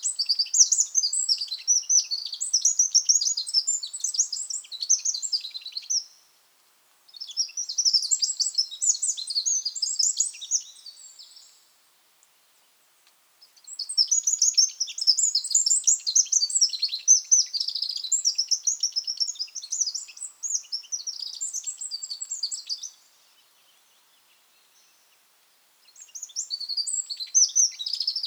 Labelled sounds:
Eurasian Wren (Troglodytes troglodytes)
- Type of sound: song